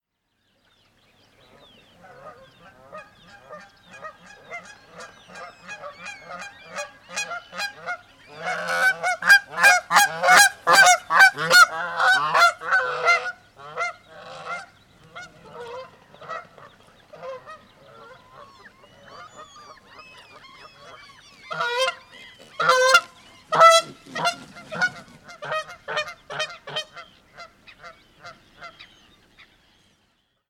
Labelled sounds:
Canada Goose (Branta canadensis)
- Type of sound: flight call
- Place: Lövöbådan, Västerbottens län, Sweden
- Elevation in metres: 0
- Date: 2020-05-08 06:00